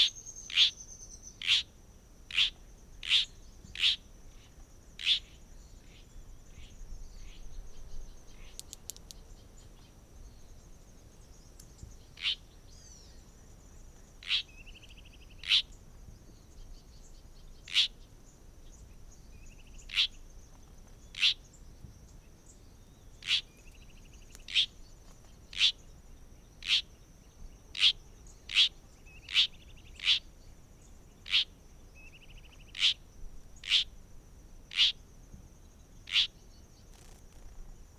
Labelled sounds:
House Wren (Troglodytes aedon)
- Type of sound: call
- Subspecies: musculus
- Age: adult
- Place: Poções, State of Bahia, Brazil
- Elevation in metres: 850
- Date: 2023-05-27 16:02